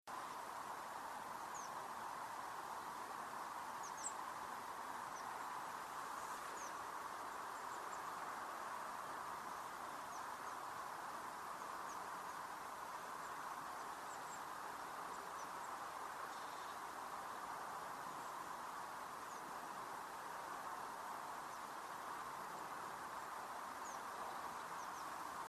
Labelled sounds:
Common Reed Bunting (Emberiza schoeniclus)
- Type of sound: call
- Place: Neuenheimer Feld, Rhein-Neckar-Kreis (near Heidelberg), Karlsruhe, Baden-Württemberg, Germany
- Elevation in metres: 110
- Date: 2018-12-28 16:16